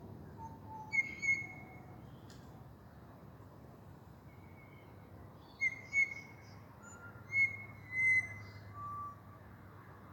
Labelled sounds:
Pied Butcherbird (Cracticus nigrogularis)
- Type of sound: call
- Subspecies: nigrogularis
- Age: adult
- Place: Aspley, Brisbane City, Queensland, Australia
- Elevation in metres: 30
- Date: 2019-12-06 04:57